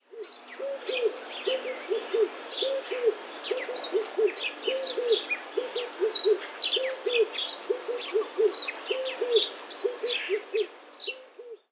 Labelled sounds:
Red-eyed Dove (Streptopelia semitorquata)
- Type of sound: call
- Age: adult
- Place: City of Matlosana (near Klerksdorp), Southern DC, North West, South Africa
- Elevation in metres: 1300
- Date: 2020-05-07 15:00
- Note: Bird calling in suburban garden